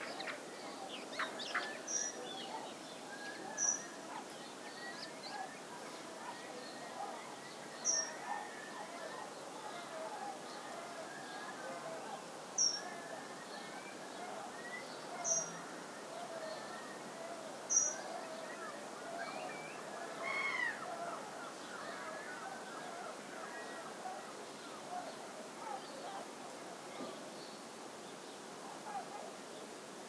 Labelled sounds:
Dunnock (Prunella modularis)